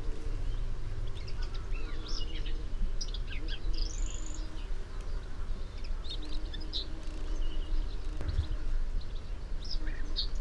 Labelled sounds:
Common Whitethroat (Curruca communis)